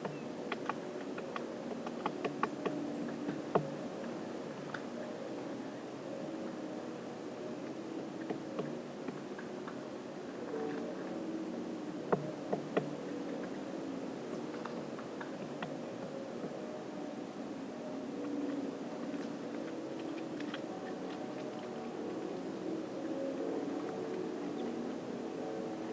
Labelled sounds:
Great Spotted Woodpecker (Dendrocopos major)